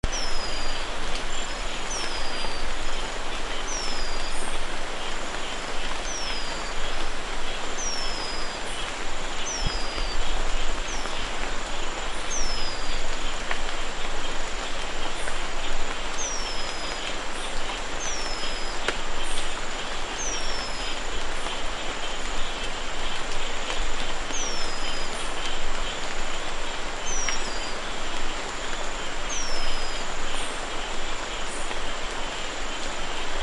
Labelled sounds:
White-whiskered Puffbird (Malacoptila panamensis)
- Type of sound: song
- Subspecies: poliopis
- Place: Ecuador Rio Canandé Reserve, Esmeraldas, Ecuador
- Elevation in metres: 350
- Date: 2008-02-07 16:30